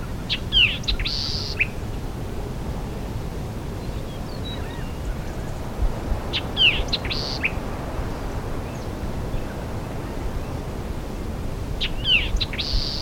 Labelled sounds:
White-eyed Vireo (Vireo griseus)
- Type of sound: song